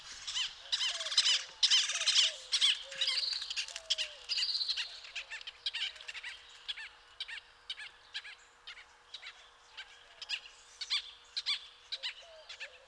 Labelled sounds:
Grey-breasted Woodpecker (Melanerpes hypopolius)
- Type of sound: call
- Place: MEX, Oax, oaxaca Jardin Botanico, Mexico
- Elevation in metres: 1600
- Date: 2020-12-27 10:00